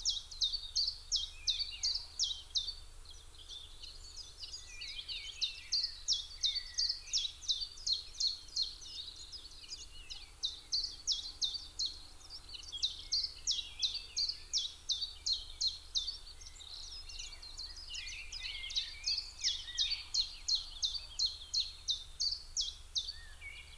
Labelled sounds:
Common Chiffchaff (Phylloscopus collybita)
- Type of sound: song